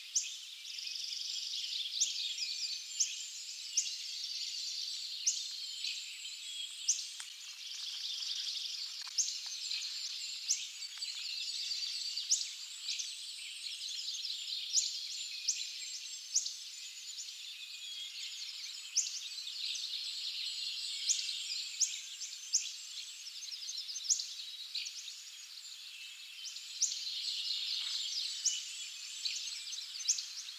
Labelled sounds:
Hammond's Flycatcher (Empidonax hammondii)
- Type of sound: dawn song